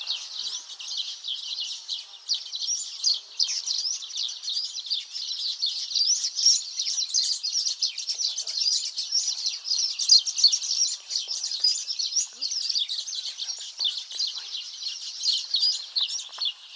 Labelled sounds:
Spanish Sparrow (Passer hispaniolensis)
- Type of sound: alarm call, call, flight call, song
- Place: Aljarafe (near Aznalcázar), Sevilla, Andalucía, Spain
- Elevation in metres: 30
- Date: 2018-05-27 11:00